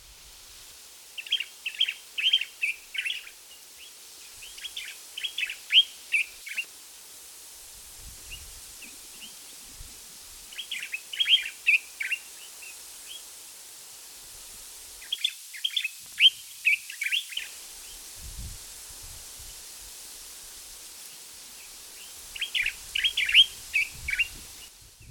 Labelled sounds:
Common Bulbul (Pycnonotus barbatus)
- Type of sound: song
- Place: Kordiabe, Dangme West, Greater Accra Region, Ghana
- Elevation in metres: 80
- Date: 2001-01-12 14:00